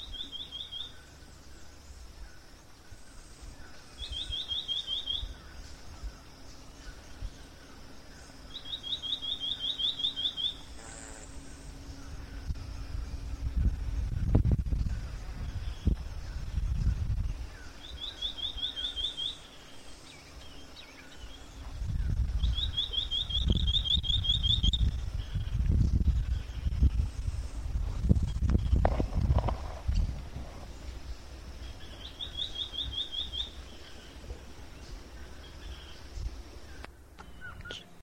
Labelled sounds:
Olivaceous Greenlet (Hylophilus olivaceus)